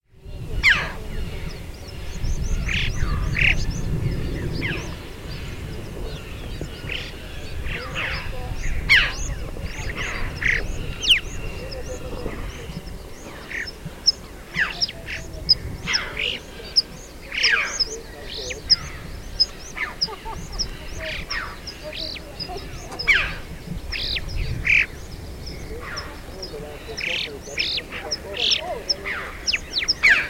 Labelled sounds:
Red-billed Chough (Pyrrhocorax pyrrhocorax)
- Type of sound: flight call
- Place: L'Aquila, Provincia dell'Aquila, Abruzzo, Italy
- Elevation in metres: 2200
- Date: 2019-07-15 11:30